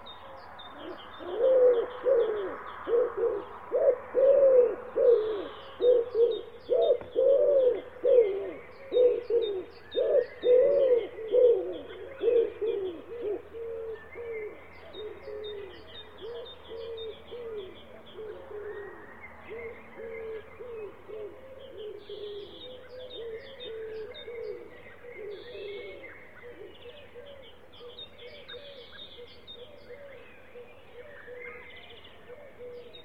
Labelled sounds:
Common Wood Pigeon (Columba palumbus)
- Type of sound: song